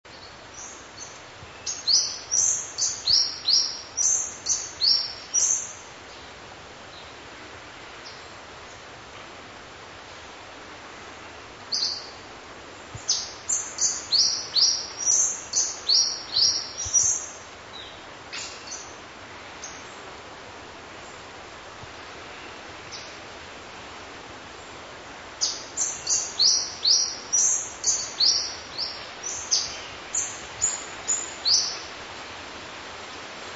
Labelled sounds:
Scaly-breasted Hummingbird (Phaeochroa cuvierii)
- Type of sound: song
- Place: Logger Trail, Chan Chich, Belize
- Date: 2000-03-24